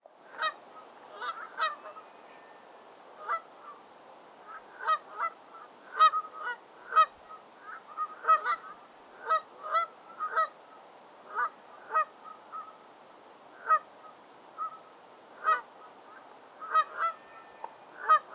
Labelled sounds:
Canada Goose (Branta canadensis)
- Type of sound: call
- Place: Clifton, Worcestershire, England, United Kingdom
- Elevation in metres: 10
- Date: 2022-07-21 07:15
- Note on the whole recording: Calls (warning?) by a small flock in a field